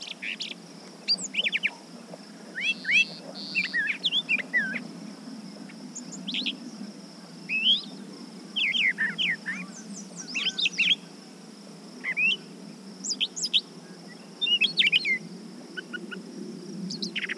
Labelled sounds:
Brown Thrasher (Toxostoma rufum)
- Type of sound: song